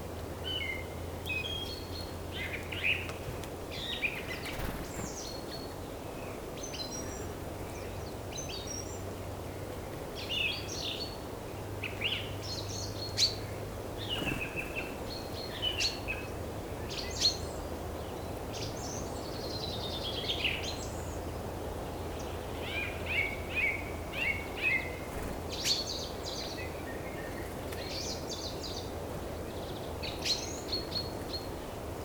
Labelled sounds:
Song Thrush (Turdus philomelos)
- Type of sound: song